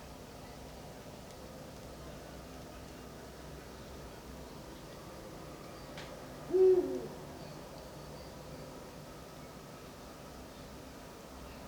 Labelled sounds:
Eurasian Eagle-Owl (Bubo bubo)
- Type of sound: song